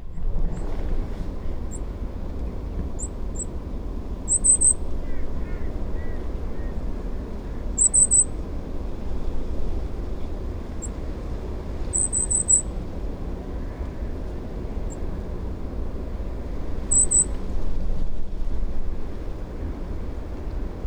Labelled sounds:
Goldcrest (Regulus regulus)
- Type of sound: call
- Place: Arrondissement de Liège (near Grâce-Hollogne), Liège, Région Wallonne, Belgium
- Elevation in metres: 190
- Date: 2023-12-08 11:30